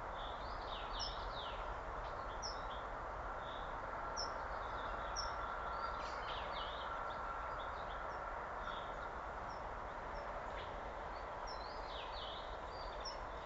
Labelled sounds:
Tree Pipit (Anthus trivialis)